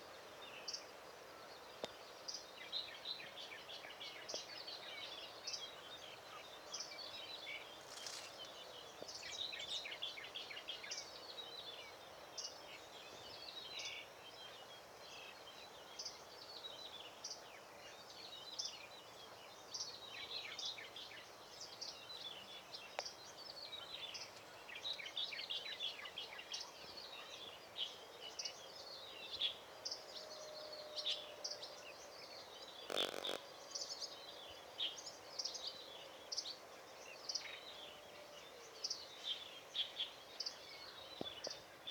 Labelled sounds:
Arctic Warbler (Phylloscopus borealis)
- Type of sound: call